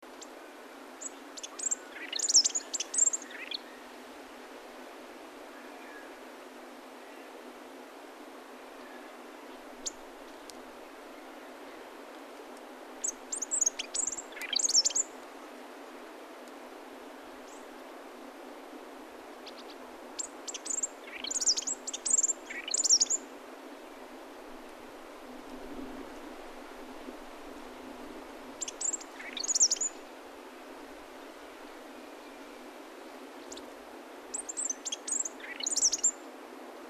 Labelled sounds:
Western Thornbill (Acanthiza inornata)
- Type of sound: song
- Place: Stirling Range NP, WA, Australia
- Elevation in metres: 230
- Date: 2009-10-22